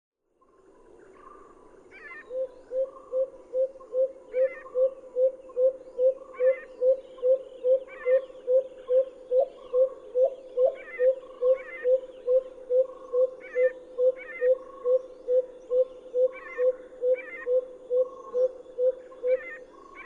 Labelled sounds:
Hairy-breasted Barbet (Tricholaema hirsuta)
- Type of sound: song
- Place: Atewa Range, Sagyimase, Ghana
- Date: 2022-03-11 09:30